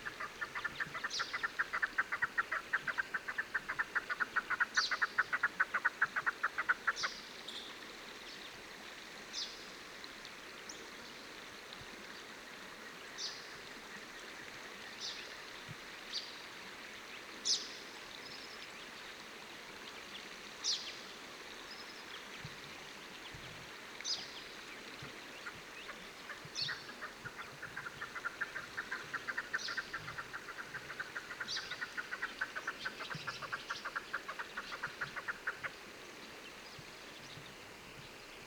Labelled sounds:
Chukar Partridge (Alectoris chukar)
- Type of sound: song